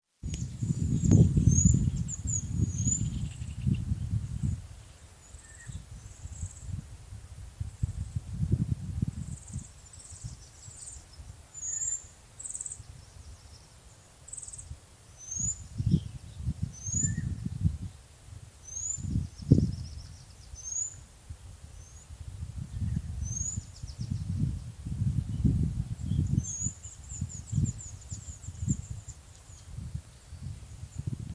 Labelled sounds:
Small Minivet (Pericrocotus cinnamomeus)
- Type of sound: song
- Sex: female, male
- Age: adult
- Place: Krông Na, Buôn Đôn District, Đắk Lắk Province, Vietnam
- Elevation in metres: 190
- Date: 2020-02-21 15:30